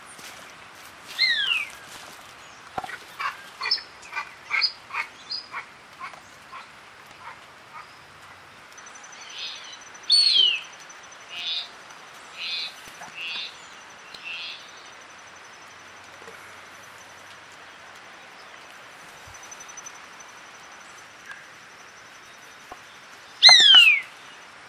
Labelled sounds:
Crane Hawk (Geranospiza caerulescens)
- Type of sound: song
- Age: adult
- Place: Aparecida de Goiânia, Goiás - Serra das areias, Brazil
- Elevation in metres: 1000
- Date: 2020-12-19 6:46